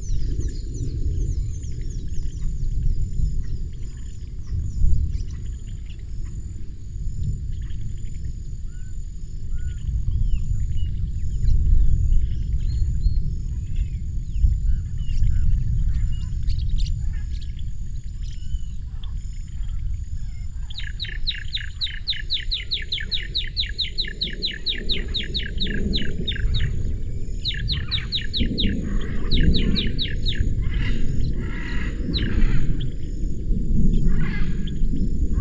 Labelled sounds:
Black-capped Donacobius (Donacobius atricapilla)